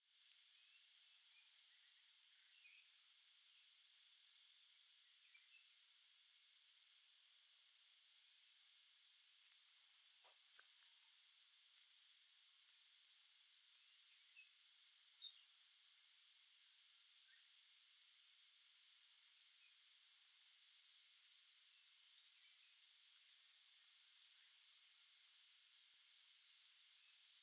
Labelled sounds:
Olive-backed Pipit (Anthus hodgsoni)
- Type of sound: alarm call, call
- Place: Tad Fane, Paksong KM38, Champasak, Laos
- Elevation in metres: 950
- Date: 2021-03-20 08:30